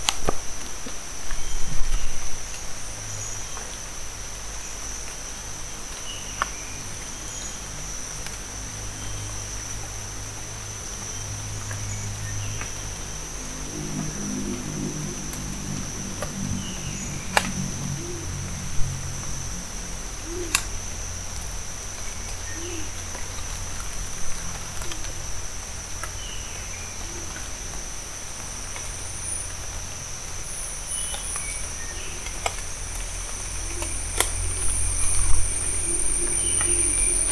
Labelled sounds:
Yellow-breasted Fruit Dove (Ptilinopus occipitalis)
- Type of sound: call
- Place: Silago Leyte, Philippines
- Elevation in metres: 100
- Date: 2018-05-29 06:30
- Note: Believed to be species quoted but unsure. Calls appeared to be from very low in the forest